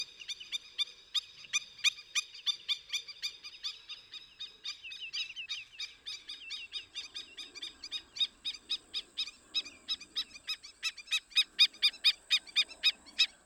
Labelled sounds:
Black-necked Stilt (Himantopus mexicanus)
- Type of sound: alarm call
- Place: Texcoco Municipality, Estado de México, Mexico
- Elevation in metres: 2200
- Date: 2019-07-19 10:30